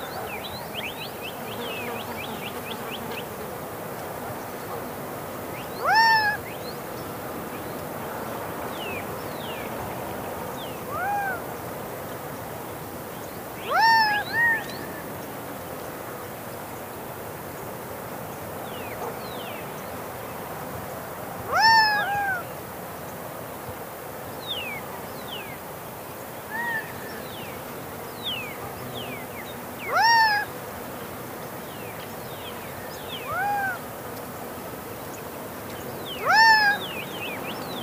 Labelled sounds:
Gambel's Quail (Callipepla gambelii)
- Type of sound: call